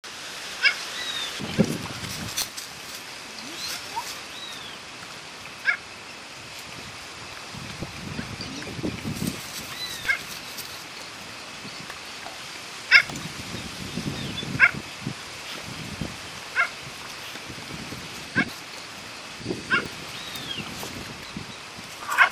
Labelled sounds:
Black Skimmer (Rynchops niger)
- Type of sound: flight call, song
- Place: Piscicultura - Goiânia, Goiânia, Goiás, Brazil
- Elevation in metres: 700
- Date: 2018-10-09 17:20